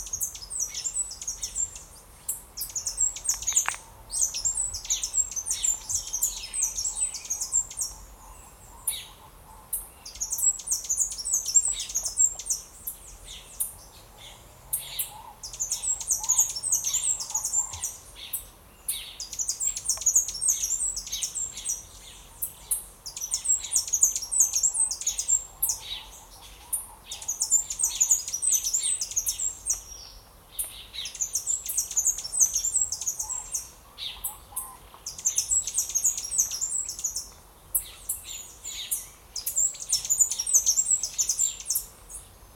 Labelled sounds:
Orange-billed Sparrow (Arremon aurantiirostris)